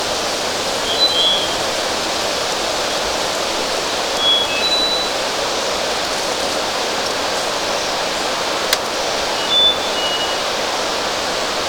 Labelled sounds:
Black-faced Solitaire (Myadestes melanops)
- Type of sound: song
- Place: Costa Rica Tapanti Wildlife Refuge, Costa Rica
- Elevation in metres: 1500
- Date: 1992-03-28